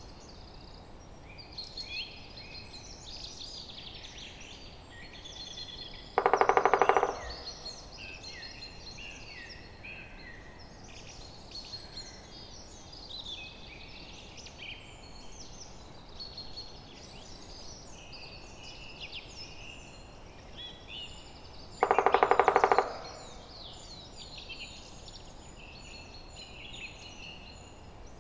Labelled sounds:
Eurasian Three-toed Woodpecker (Picoides tridactylus)
- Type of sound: drumming